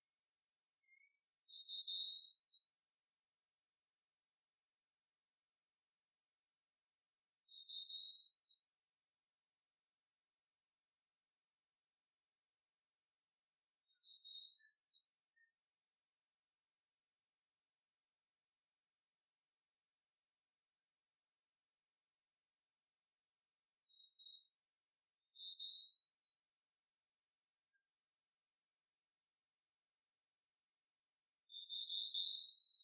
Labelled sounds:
Townsend's Warbler (Setophaga townsendi)
- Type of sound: song
- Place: Yukon, Unorganized (near Beaver Creek), Yukon, Yukon Territory, Canada
- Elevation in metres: 700
- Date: 2017-06-08 6:30